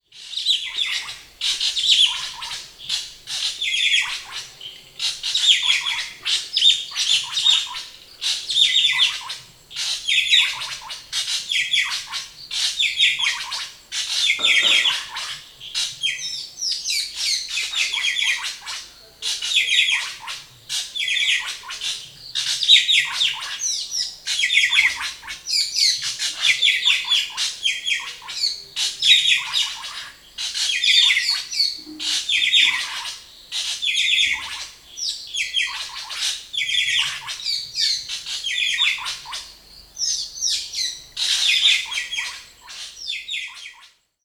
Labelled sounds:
Greater Racket-tailed Drongo (Dicrurus paradiseus)
- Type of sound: alarm call
- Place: Meppayur, Kozhikode, Kerala, India
- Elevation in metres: 30
- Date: 2019-12-10 06:30